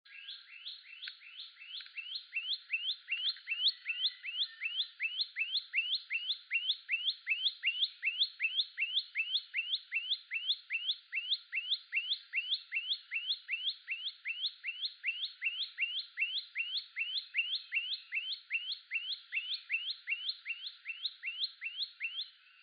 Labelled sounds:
Common Tailorbird (Orthotomus sutorius)
- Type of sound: call, song
- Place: Aldona, North Goa, Goa, India
- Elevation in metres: 0
- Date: 2012-07-01 08:36